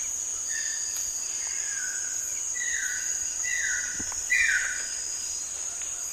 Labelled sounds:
Dusky Megapode (Megapodius freycinet)
- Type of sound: song
- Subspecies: quoyii
- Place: Weda, Central Halmahera, North Maluku, Indonesia
- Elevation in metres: 200
- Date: 2013-09-16 09:00